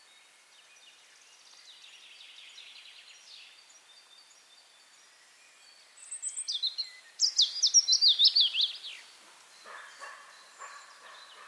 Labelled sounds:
European Robin (Erithacus rubecula)
- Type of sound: song